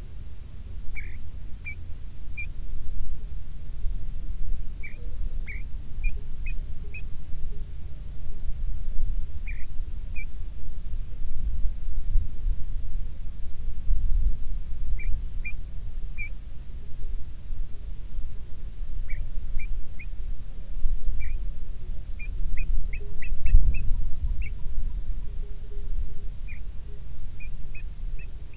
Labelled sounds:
Eurasian Dotterel (Charadrius morinellus)